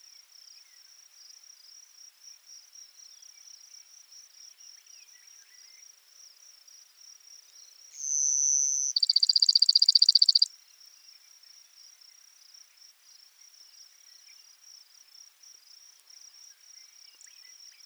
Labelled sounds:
Brewer's Sparrow (Spizella breweri)
- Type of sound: song